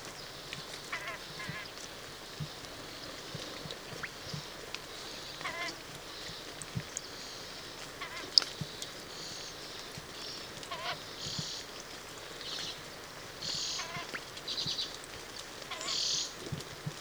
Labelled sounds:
Common Snipe (Gallinago gallinago)
- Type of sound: call
- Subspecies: gallinago
- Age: adult
- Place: An Lurg, Cataibh, Na Gàidhealtachd, United Kingdom
- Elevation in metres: 90
- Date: 2023-06-03 07:49
- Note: Adult Snipe calling to recently fledged juvenile